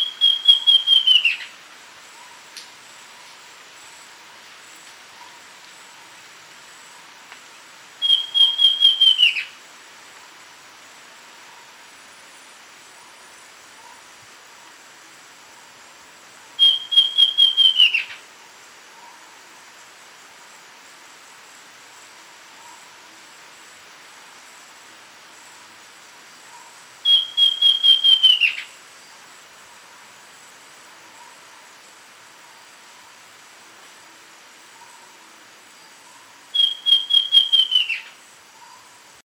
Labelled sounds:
Southern Chestnut-tailed Antbird (Sciaphylax hemimelaena)
- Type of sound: song